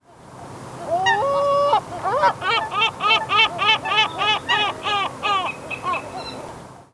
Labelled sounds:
Yellow-legged Gull (Larus michahellis)
- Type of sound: call, long call
- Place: Chablais de Cudrefin, Switzerland
- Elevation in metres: 420
- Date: 2016-05-27 13:41